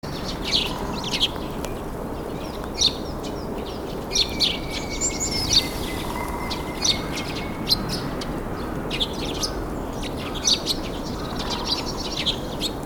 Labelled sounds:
Grey-headed Woodpecker (Picus canus)
- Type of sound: song
- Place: Cheboksary, gorod Cheboksary, Chuvashia, Russian Federation
- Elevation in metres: 150
- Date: 2014-03-12 08:30